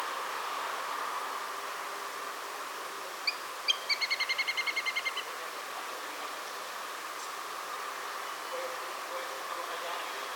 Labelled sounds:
Little Grebe (Tachybaptus ruficollis)
- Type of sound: nocturnal flight call
- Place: Premià de Mar, Spain
- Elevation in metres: 0
- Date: 2022-05-12 22:30